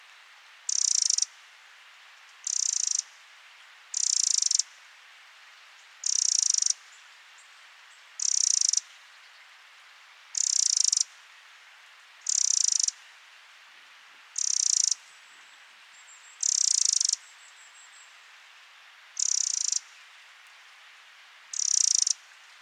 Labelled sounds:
Eurasian Wren (Troglodytes troglodytes)
- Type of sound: call
- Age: adult
- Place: Forest NW Eckenhagen, Germany
- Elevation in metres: 340
- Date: 2023-03-01 13:56